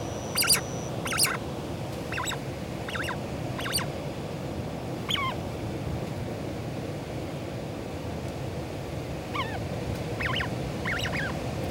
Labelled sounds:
Wedge-tailed Shearwater (Ardenna pacifica)
- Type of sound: begging call